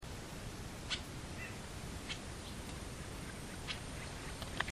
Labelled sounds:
Diademed Tanager (Stephanophorus diadematus)
- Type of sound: call
- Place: PARNA da Lagoa do Peixe, Tavares, Rio Grande do Sul, Brazil
- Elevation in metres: 0
- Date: 2011-09-21 08:00
- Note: In border of forest adjacent to the Lagoa do Peixe